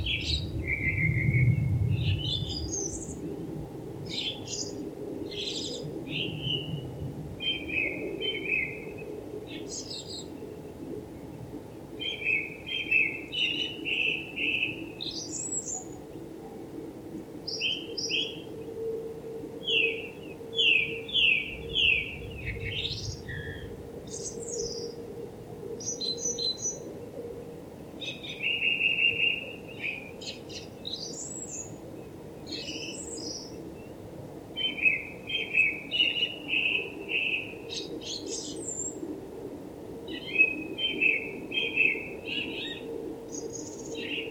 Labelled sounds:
Song Thrush (Turdus philomelos)
- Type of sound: song